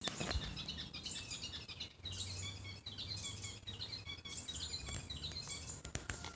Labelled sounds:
Scarlet-bellied Mountain Tanager (Anisognathus igniventris)
- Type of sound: song
- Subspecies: erythrotus
- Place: Guasca, Cundinamarca, Colombia
- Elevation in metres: 2800
- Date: 2016-10-07 07:38